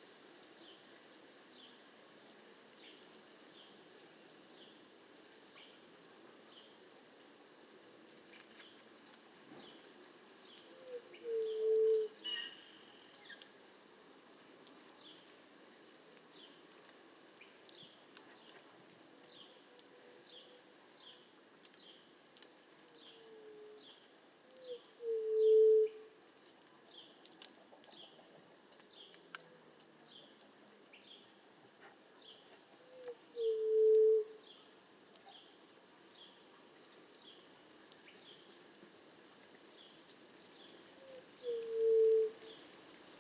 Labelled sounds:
White-tipped Dove (Leptotila verreauxi)
- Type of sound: song